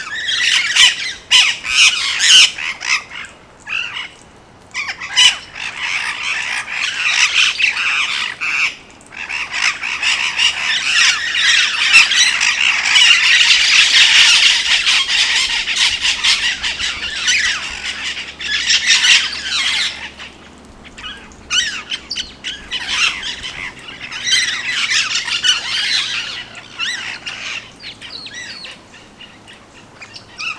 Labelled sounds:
White-fronted Amazon (Amazona albifrons)
- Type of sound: call